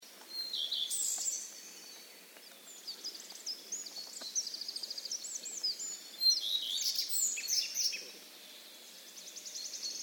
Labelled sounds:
Common Redstart (Phoenicurus phoenicurus)
- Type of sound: song
- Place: Vouillé, Vienne, Poitou-Charentes, France
- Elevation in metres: 160
- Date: 2015-04-18 07:30